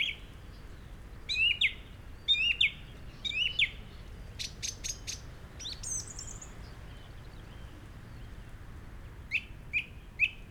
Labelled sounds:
Song Thrush (Turdus philomelos)
- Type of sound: song